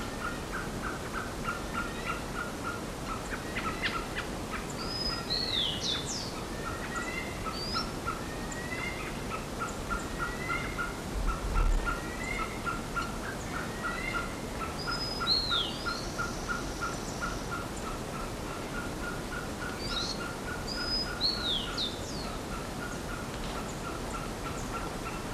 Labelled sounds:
Black-billed Mountain Toucan (Andigena nigrirostris)
- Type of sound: song
- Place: Quebrada San José, Colombia
- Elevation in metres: 2600
- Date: 1994-07-17